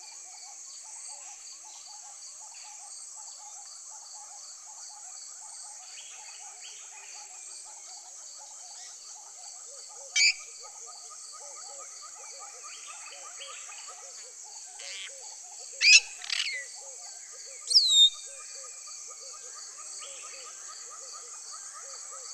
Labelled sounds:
Brown-necked Parrot (Poicephalus fuscicollis)
- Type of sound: call